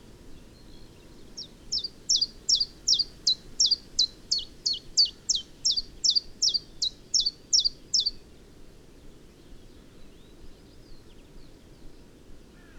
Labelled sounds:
Common Chiffchaff (Phylloscopus collybita)
- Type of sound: song